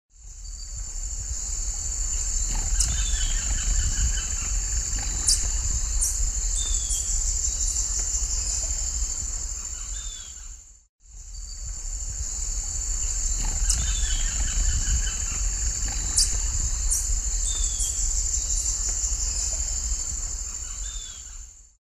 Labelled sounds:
White-tipped Sicklebill (Eutoxeres aquila)
- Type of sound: flight call, flight calls, wing noise
- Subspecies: heterurus
- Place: Esmeraldas: Playa de Oro, village and vicinity, Río Santiago, Ecuador
- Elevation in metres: 60
- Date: 1997-08-15